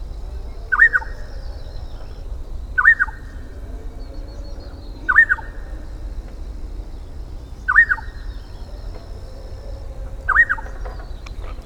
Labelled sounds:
Black-necklaced Scimitar Babbler (Erythrogenys erythrocnemis)
- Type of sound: song